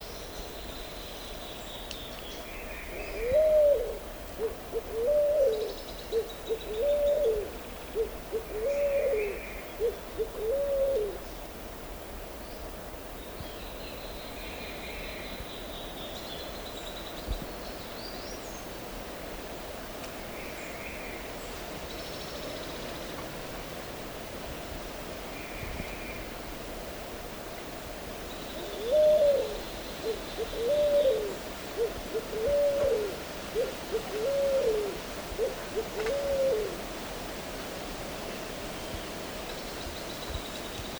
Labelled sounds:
Pale-vented Pigeon (Patagioenas cayennensis)
- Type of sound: song
- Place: Pousada Paraíso, Taquaril - Petrópolis - RJ, Brazil
- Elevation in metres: 1400
- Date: 2013-10-14 07:27